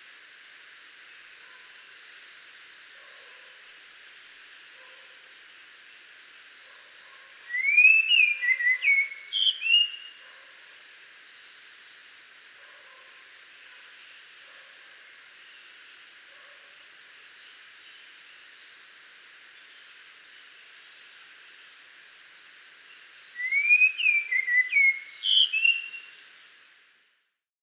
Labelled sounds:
Spot-winged Thrush (Geokichla spiloptera)
- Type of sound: song